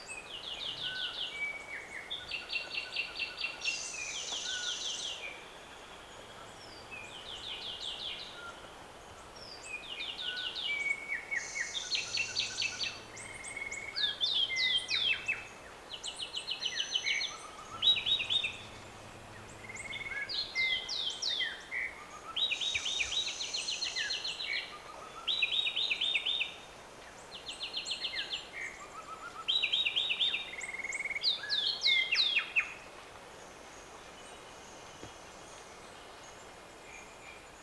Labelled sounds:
Sepia-brown Wren (Cinnycerthia olivascens)
- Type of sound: song